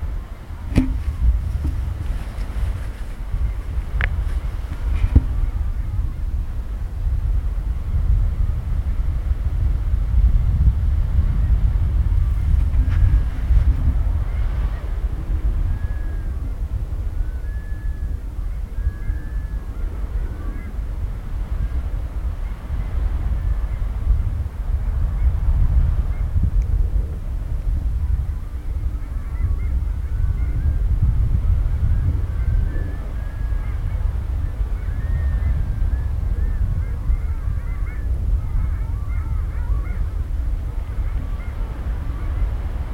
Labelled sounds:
Black Scoter (Melanitta americana)
- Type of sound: song
- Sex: male
- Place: Sandy Hook, Monmouth Co., NJ, United States
- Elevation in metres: 0
- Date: 2019-03-08 09:00
- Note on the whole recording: Hear